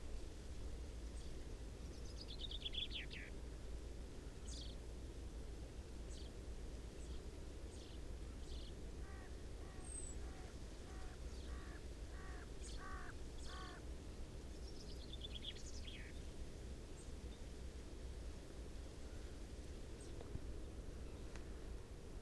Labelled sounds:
Common Chaffinch (Fringilla coelebs)
- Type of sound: call, song
- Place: Ryedale District (near Helperthorpe), North Yorkshire, England, United Kingdom
- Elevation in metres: 80
- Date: 2015-09-23 07:32